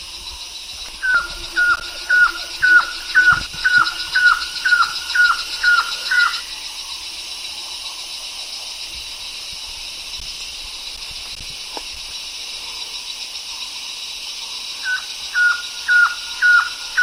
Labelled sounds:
Red-headed Trogon (Harpactes erythrocephalus)
- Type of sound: song